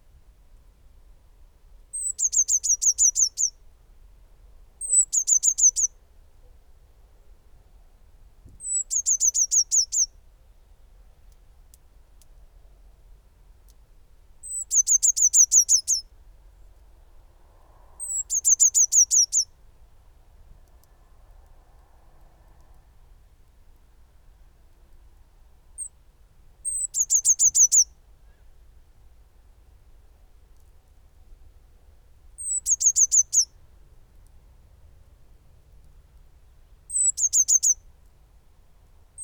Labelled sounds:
Eurasian Blue Tit (Cyanistes caeruleus)
- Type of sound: call